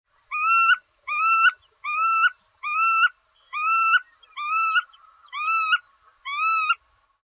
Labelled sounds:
Black-tailed Godwit (Limosa limosa)
- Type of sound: song
- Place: Biebrzański Park Narodowy (near Jasionowo Dębowskie), augustowski, podlaskie, Poland
- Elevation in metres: 110
- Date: 2010-04-25 20:00